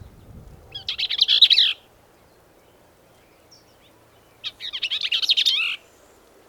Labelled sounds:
Bell's Vireo (Vireo bellii)
- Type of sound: song
- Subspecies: arizonae
- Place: Bahía de Kino, Sonora, Mexico
- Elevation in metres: 0
- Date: 2013-04-03 07:00
- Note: Bird singing in sweet mangroves